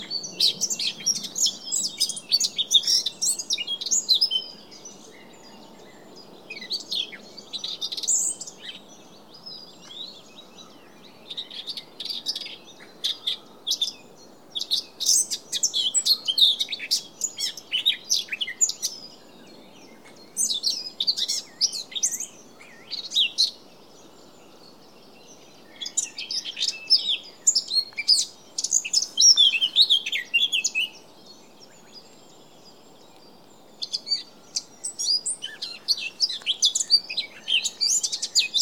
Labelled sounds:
Eurasian Blackcap (Sylvia atricapilla)
- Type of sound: song
- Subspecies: atricapilla
- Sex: male
- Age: adult
- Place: Urdenbacher Kämpen, Düsseldorf, Nordrhein-Westfalen, Germany
- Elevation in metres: 40
- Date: 2022-04-28 09:30